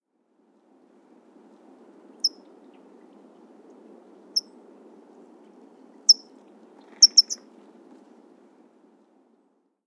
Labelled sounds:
California Towhee (Melozone crissalis)
- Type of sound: song
- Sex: male
- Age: adult
- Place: Los Osos, Montana de Oro Campground, San Luis Obispo County, California, United States
- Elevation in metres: 20
- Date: 2020-11-11 7:46
- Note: Wing flutter at end. (Sennheiser ME62 omni mic, 24 inch Roché parabola, Marantz PMD 661)